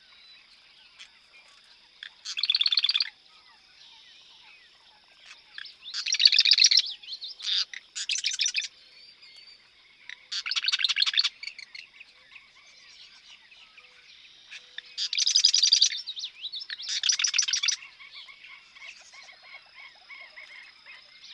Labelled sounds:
Marsh Wren (Cistothorus palustris)
- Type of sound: song